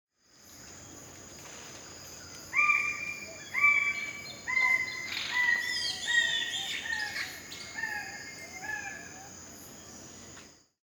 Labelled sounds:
Sombre Kingfisher (Todiramphus funebris)
- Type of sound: song
- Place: Weda, Central Halmahera, North Maluku, Indonesia
- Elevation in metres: 80
- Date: 2019-08-31 07:00